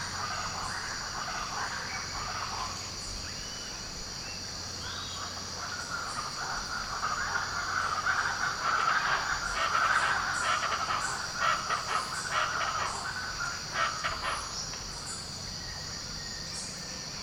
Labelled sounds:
Speckled Chachalaca (Ortalis guttata)
- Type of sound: flock